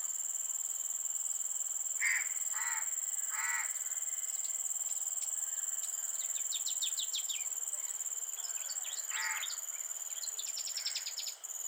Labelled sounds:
Dusky Warbler (Phylloscopus fuscatus)